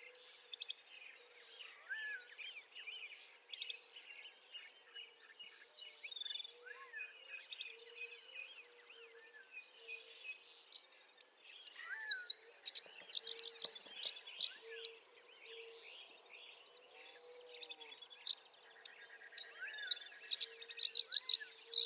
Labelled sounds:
Botteri's Sparrow (Peucaea botterii)
- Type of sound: song